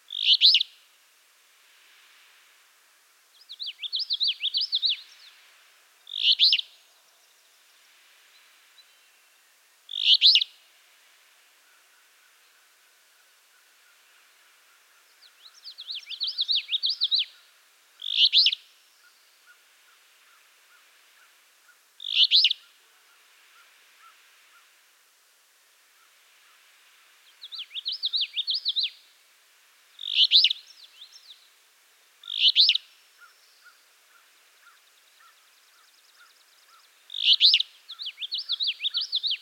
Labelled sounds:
Alder Flycatcher (Empidonax alnorum)
- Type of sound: song